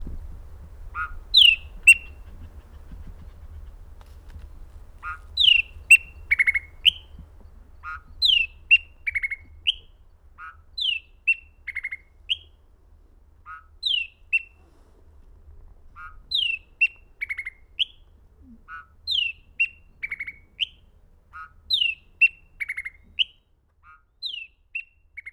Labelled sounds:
White-bellied Whipbird (Psophodes leucogaster)
- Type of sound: song
- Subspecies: lashmari
- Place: Flinders Chase, Kangaroo Island Council, South Australia, Australia
- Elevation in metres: -10
- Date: 2023-05-18 13:00
- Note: Bird coming and going , each time singing slightly different songs